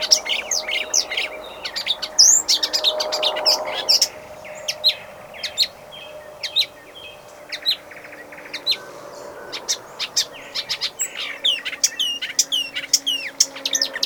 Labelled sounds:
Marsh Warbler (Acrocephalus palustris)
- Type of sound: song